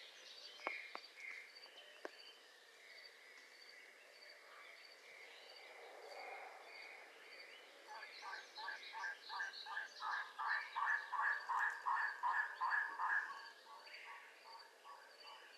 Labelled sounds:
Elegant Trogon (Trogon elegans)
- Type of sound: song